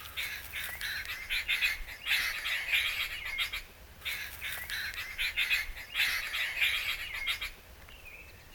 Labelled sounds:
Dusky Babbler (Turdoides tenebrosa)
- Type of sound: call
- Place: Nwoya, Northern Region, Uganda
- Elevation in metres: 650
- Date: 2018-07-29 14:00
- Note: This is the third of three recordings for the same group of 7 to 8 individuals, moving through dense riverine bushes about 10 meters from the Victoria Nile, about 200 meters east of the ferry crossing on the north shore. For the first recording, the group was about 6 meters away with quick views of some individuals. They moved quickly between bushes, with views of the group. For the second recording, they were about 4 meters away. They moved further away and, for the third recording, were 10 meters distant. Afterwords, they moved back toward the river and disappeared